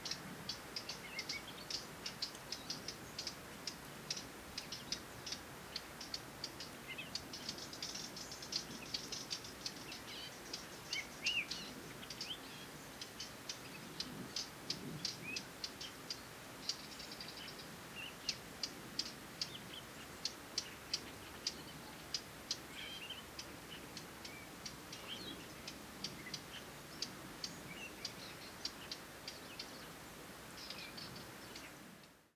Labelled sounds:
Eurasian Blackcap (Sylvia atricapilla)
- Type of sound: call